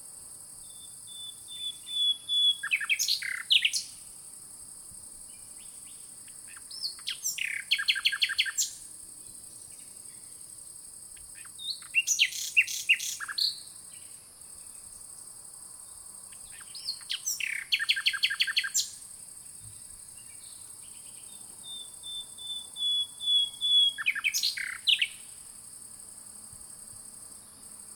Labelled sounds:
Common Nightingale (Luscinia megarhynchos)
- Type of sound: song